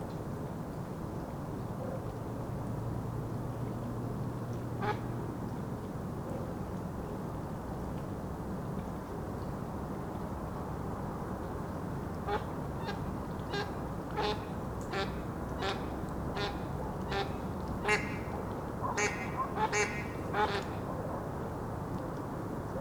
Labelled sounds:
Mallard (Anas platyrhynchos)
- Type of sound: call